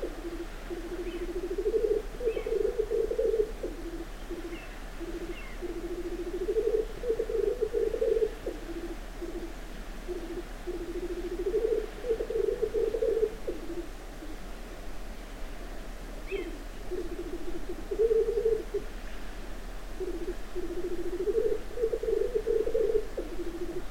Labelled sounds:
Black Grouse (Lyrurus tetrix)